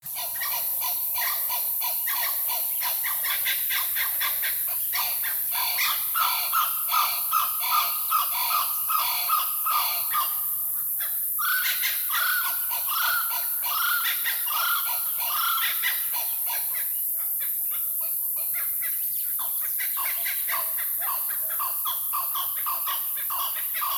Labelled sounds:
Blue-winged Kookaburra (Dacelo leachii)
- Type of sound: duet, song
- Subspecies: leachii
- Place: Muirhead, City of Darwin, Northern Territory, Australia
- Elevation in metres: 20
- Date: 2022-10-30 07:15